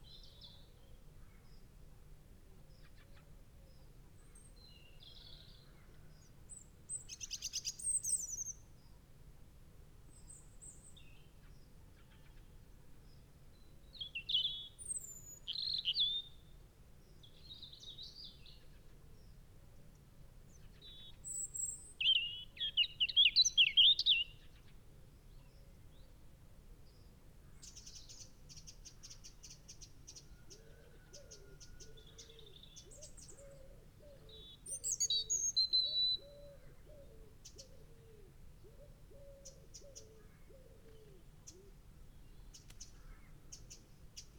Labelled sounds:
European Robin (Erithacus rubecula)
- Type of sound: song